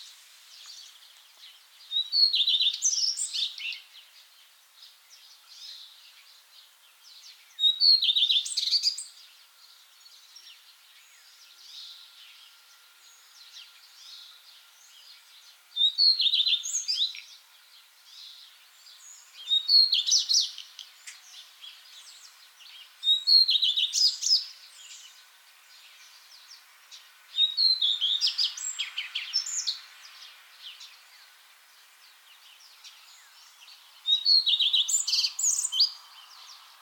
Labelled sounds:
Common Redstart (Phoenicurus phoenicurus)